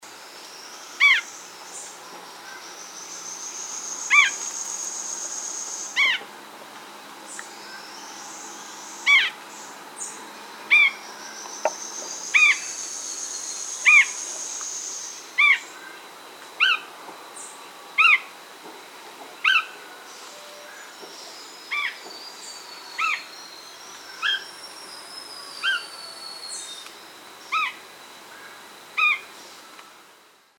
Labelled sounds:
Plain Antvireo (Dysithamnus mentalis)
- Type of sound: call
- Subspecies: mentalis
- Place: Tiradentes, MG, Brazil
- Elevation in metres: 900
- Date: 2001-03-16 06:01
- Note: Trail up Serra de São José. Secondary growth. This is 'Call D' on our DVD-ROM Birds of Brazil